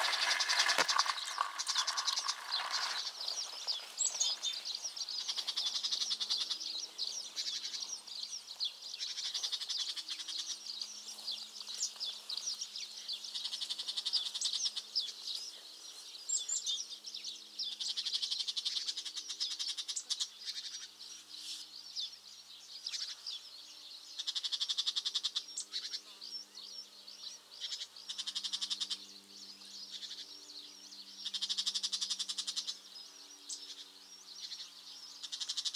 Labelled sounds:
Woodchat Shrike (Lanius senator)